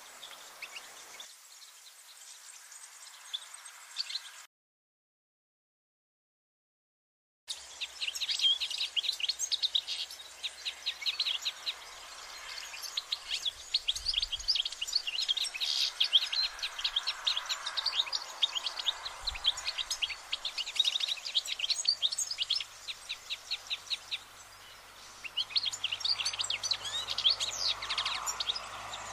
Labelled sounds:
European Goldfinch (Carduelis carduelis)